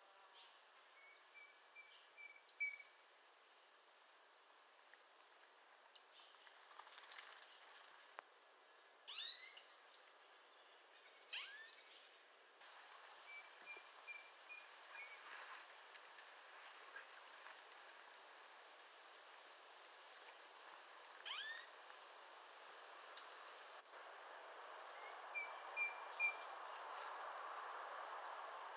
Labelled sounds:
Eared Quetzal (Euptilotis neoxenus)